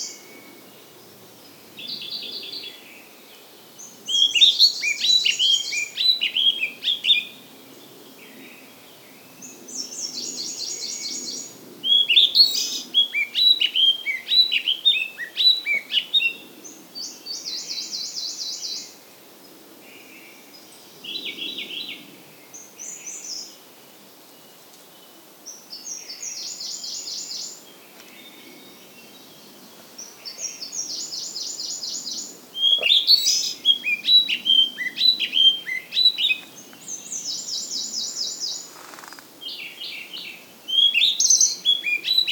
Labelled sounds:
Green-backed Flycatcher (Ficedula elisae)
- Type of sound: song